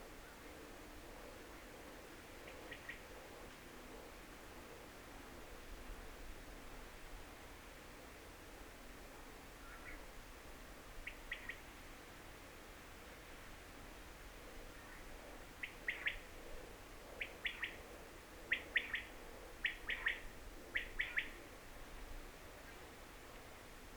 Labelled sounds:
Common Quail (Coturnix coturnix)
- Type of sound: nocturnal flight call
- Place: Minnertsga, Waadhoeke, Friesland, Netherlands
- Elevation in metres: 0
- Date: 2022-08-02 03:00